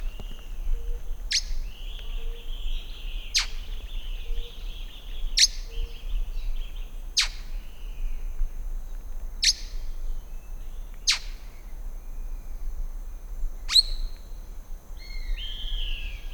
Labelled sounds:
Black-headed Saltator (Saltator atriceps)
- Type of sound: call
- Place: Cayo; Mountain Pine Ridge Forest Reserve, San Miguel Line, Belize
- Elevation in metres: 410
- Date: 2016-05-12 07:30
- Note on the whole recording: Mature pine forest edge. Melanerpes sp. in the background. Field Number: BZ2016 JRS 075